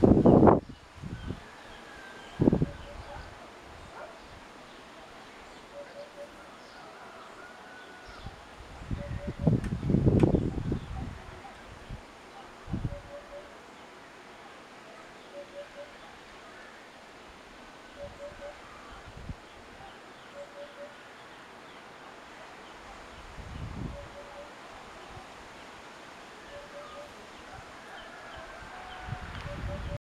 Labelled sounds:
Eurasian Hoopoe (Upupa epops)
- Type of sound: song